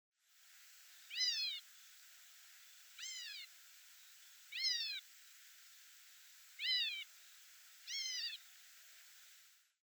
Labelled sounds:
California Gnatcatcher (Polioptila californica)
- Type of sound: call
- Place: Hollenbeck Canyon Trail, Jamul, San Diego County, California, United States
- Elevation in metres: 240
- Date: 2012-11-20 09:02